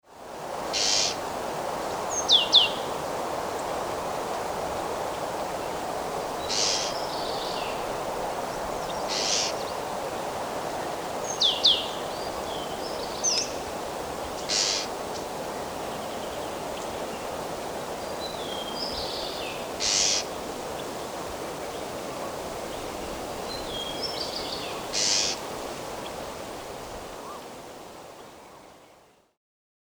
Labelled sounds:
Grey Bush Chat (Saxicola ferreus)
- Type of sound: song
- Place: Ta Nung Valley, Vietnam
- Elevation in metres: 1400